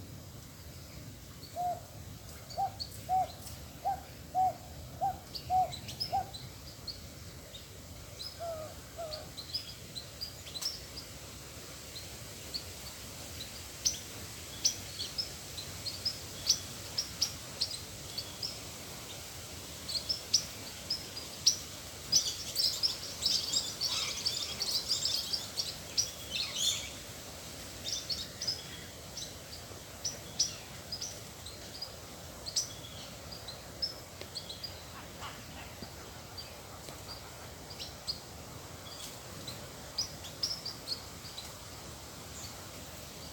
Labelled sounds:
Crimson Finch (Neochmia phaeton)